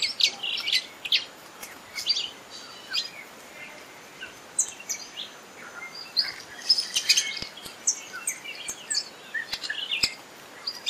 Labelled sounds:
Saffron Finch (Sicalis flaveola)
- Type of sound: song
- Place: Estreito, Maranhão Fazenda Posse, Brazil
- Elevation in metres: 300
- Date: 2019-07-15 13:45